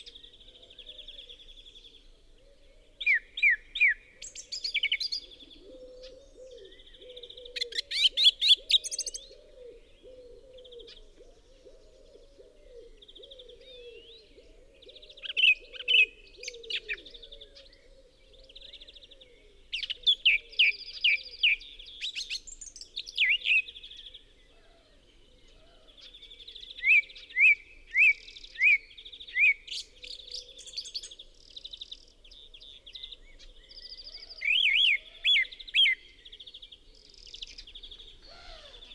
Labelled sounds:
Song Thrush (Turdus philomelos)
- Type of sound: song